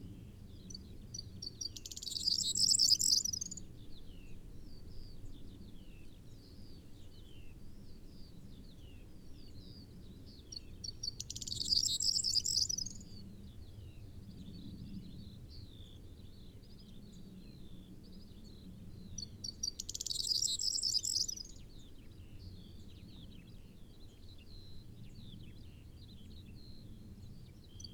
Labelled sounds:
Corn Bunting (Emberiza calandra)
- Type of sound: song